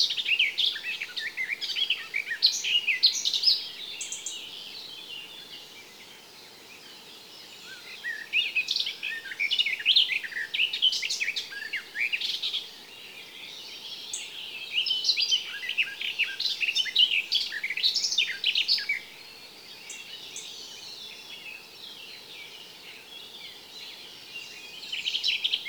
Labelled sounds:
Garden Warbler (Sylvia borin)
- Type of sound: song